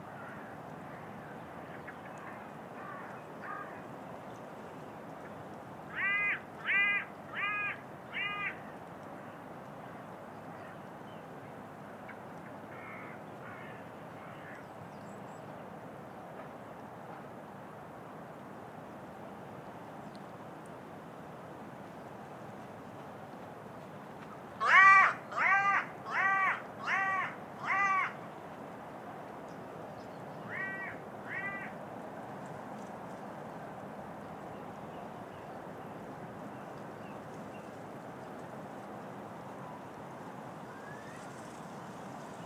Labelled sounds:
Hooded Crow (Corvus cornix)
- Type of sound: call
- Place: Ballymoney, Wexford, County Wexford, Ireland
- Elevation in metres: 40
- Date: 2022-11-29 08:30
- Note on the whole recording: Agitated calls in response to a nearby buzzard